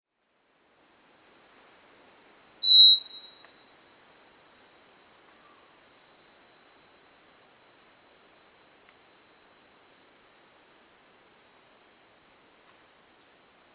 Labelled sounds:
Wing-banded Wren (Microcerculus bambla)
- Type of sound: song
- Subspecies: bambla
- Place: Reserve Naturelle de la Trinite, French Guiana
- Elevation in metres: 150
- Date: 2009-10-17